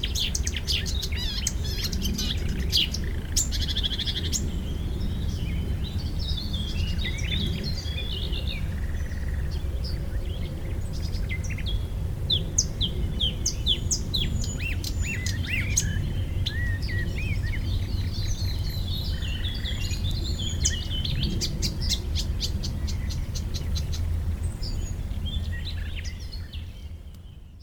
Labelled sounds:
Marsh Warbler (Acrocephalus palustris)
- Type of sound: song